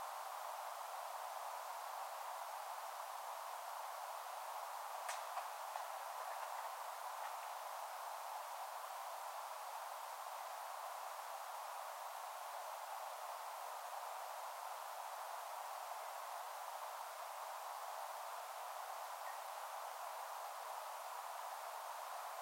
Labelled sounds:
European Green Woodpecker (Picus viridis)